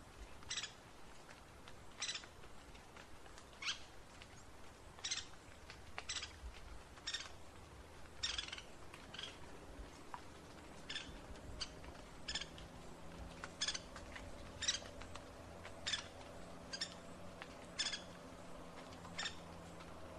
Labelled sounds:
Crimson-mantled Woodpecker (Colaptes rivolii)